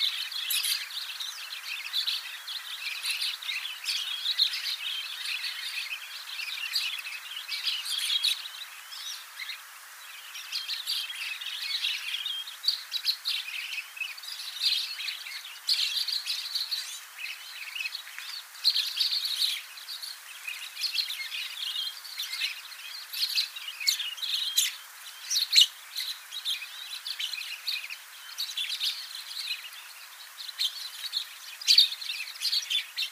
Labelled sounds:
African Crimson-winged Finch (Rhodopechys alienus)
- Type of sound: call